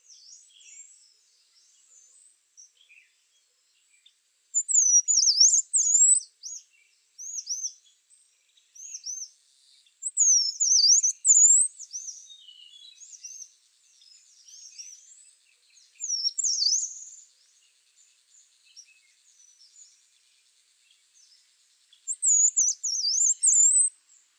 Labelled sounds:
Yellow-browed Warbler (Phylloscopus inornatus)
- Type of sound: song